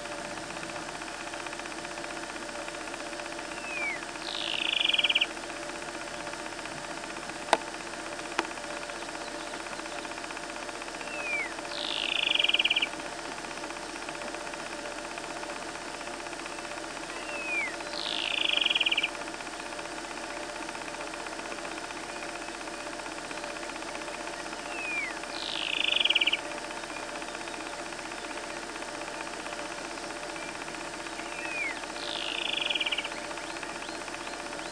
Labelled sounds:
African Rock Pipit (Anthus crenatus)